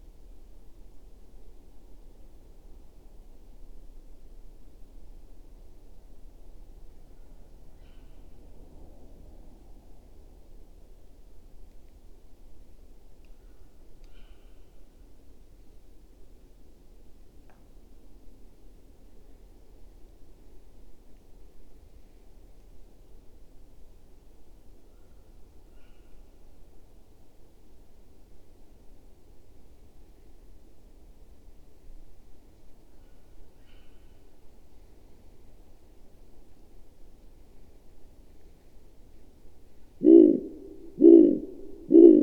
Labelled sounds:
Great Grey Owl (Strix nebulosa)
- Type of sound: song